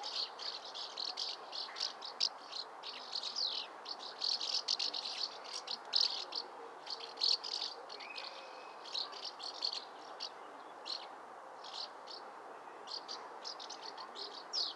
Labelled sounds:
Common House Martin (Delichon urbicum)
- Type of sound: flight call